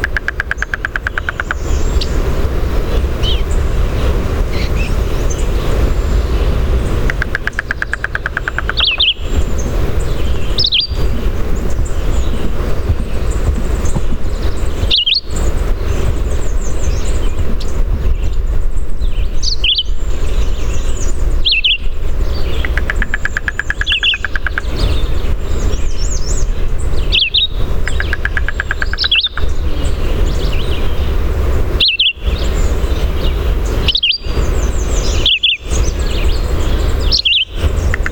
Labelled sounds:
Yellow-billed Cuckoo (Coccyzus americanus)
- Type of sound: call